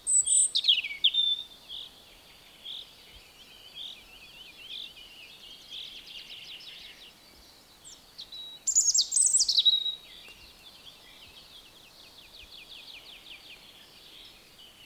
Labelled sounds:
European Robin (Erithacus rubecula)
- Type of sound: song